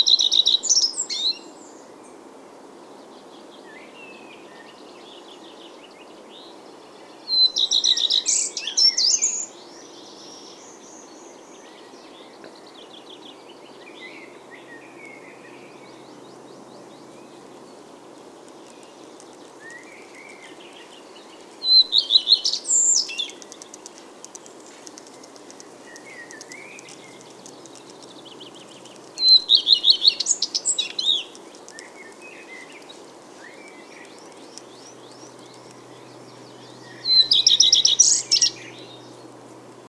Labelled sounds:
Common Redstart (Phoenicurus phoenicurus)
- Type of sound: song